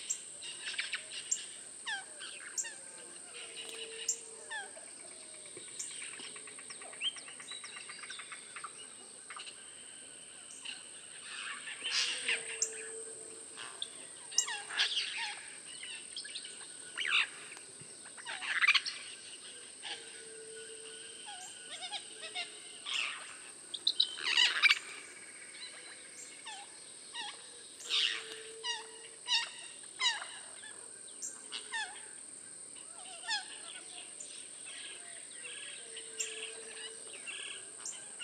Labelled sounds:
White-fronted Amazon (Amazona albifrons)
- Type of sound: call